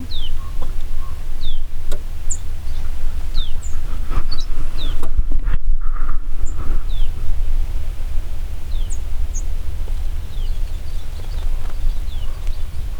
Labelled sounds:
American Tree Sparrow (Spizelloides arborea)
- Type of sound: call
- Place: Hiawatha National Forest (near Rapid River), Delta, Michigan, United States
- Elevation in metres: 190
- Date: 2021-10-29 10:00
- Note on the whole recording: Tee-Yup calls and other musical chirps made by small flock of probably migratory birds. Raven in background is much lower pitched and does not interfere with their calls. Temp. in high 40s, very overcast (had been raining lightly shortly before this recording was made). Birds were in scrubby small trees/shrubs near sides of dirt road and this recording was done from inside the car with the engine turned off. Behind the trees they were perched in were acres of open grassland bordered by a mixed forest of deciduous and conifer trees